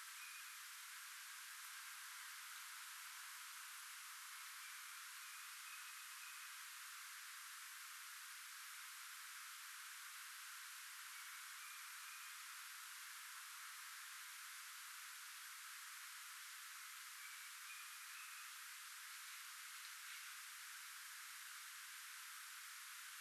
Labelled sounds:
Northern Goshawk (Accipiter gentilis)
- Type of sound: call